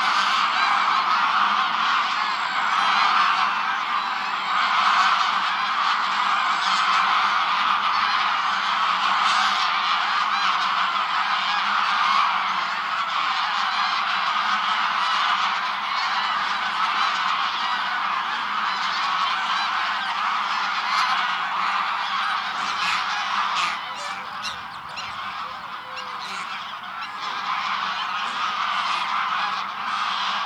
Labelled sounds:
Greylag Goose (Anser anser)